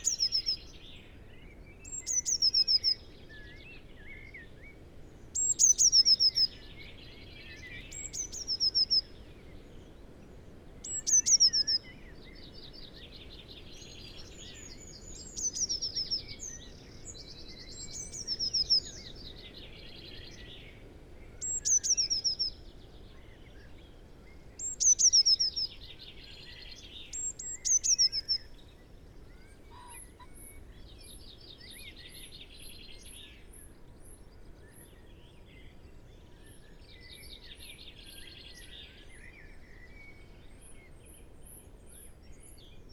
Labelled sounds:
Eurasian Blue Tit (Cyanistes caeruleus)
- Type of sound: song